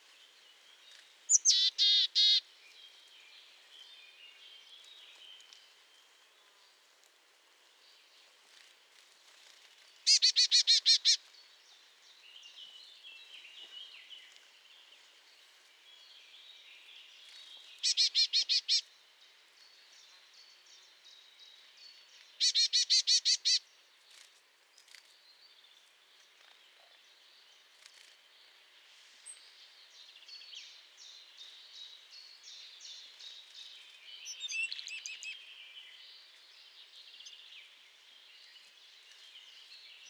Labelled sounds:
Willow Tit (Poecile montanus)